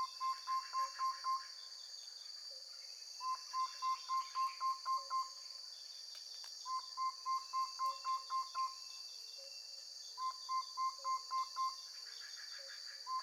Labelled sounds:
White-spotted Flufftail (Sarothrura pulchra)
- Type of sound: song